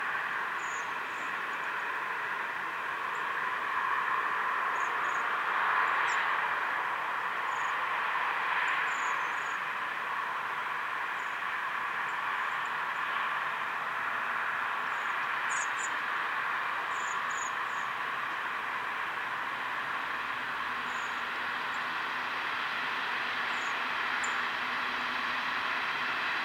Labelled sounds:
Common Blackbird (Turdus merula)
- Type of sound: nocturnal flight call
- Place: Hachmühlen, Niedersachsen, Germany
- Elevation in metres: 110
- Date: 2021-10-07 05:13